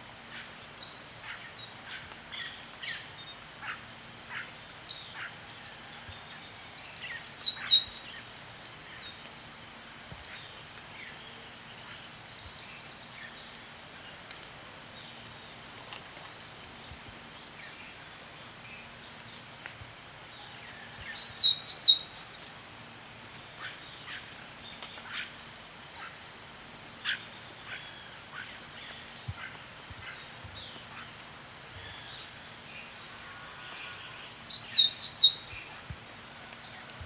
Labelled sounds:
Golden-crowned Warbler (Basileuterus culicivorus)
- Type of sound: song